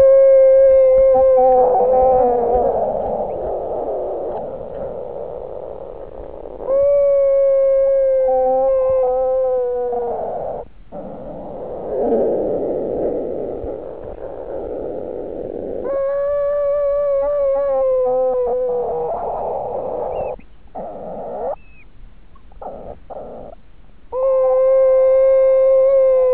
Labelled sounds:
Magenta Petrel (Pterodroma magentae)
- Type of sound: call